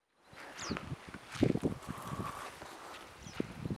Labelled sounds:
Richard's Pipit (Anthus richardi)
- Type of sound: call
- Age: adult
- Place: Durgapur, Bardhaman, West Bengal, India
- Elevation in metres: 110
- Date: 2016-11-23 11:30